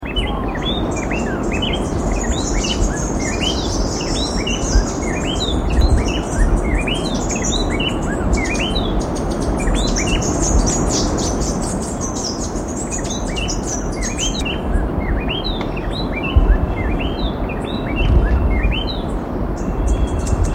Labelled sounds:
Three-striped Warbler (Basileuterus tristriatus)
- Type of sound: call
- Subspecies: daedalus
- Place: Mindo area, Ecuador
- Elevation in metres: 1800
- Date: 1999-10-03 09:30